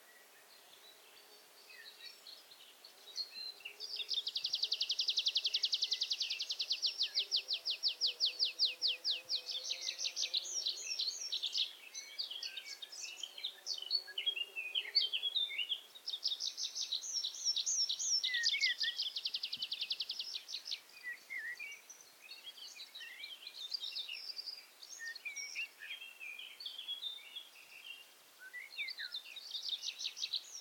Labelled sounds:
Tree Pipit (Anthus trivialis)
- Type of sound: song